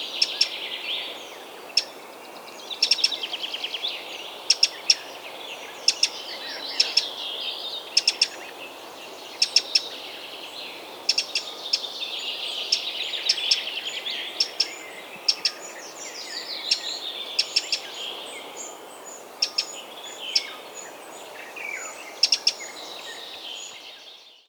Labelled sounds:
Eurasian Wren (Troglodytes troglodytes)
- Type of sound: alarm call